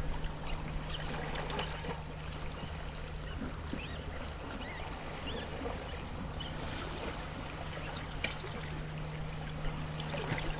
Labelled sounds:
Surfbird (Calidris virgata)
- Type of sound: call